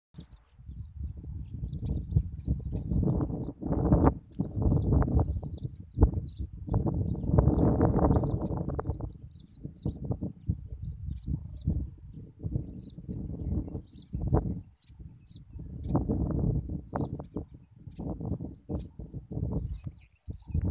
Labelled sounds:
Chestnut Sparrow (Passer eminibey)
- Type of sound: call
- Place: oljoro arusha, Tanzania
- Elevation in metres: 1000
- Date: 2017-07-08 10:32